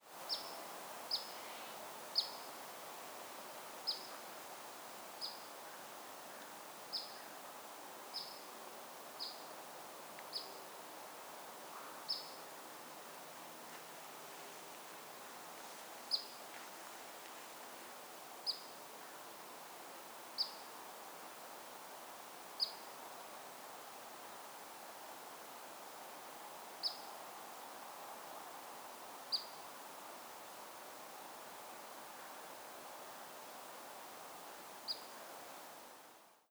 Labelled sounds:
Black Phoebe (Sayornis nigricans)
- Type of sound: call
- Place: Sunset Beach, Clatsop County, Oregon, United States
- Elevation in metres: 10
- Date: 2018-11-24 15:00
- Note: Calling and flycatching from treetops. Habitat: varied habitat. Sand beach not far to the west, followed by beach grass, then short evergreens, then tall dead evergreens, tall live evergreens, low scrub, marshes, and ponds. Bird frequented tall dead treetops. Weather: overcast, mild temperature